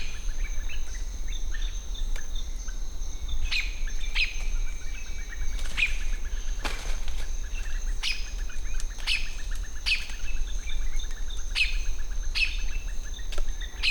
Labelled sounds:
White-shouldered Fire-eye (Pyriglena leucoptera)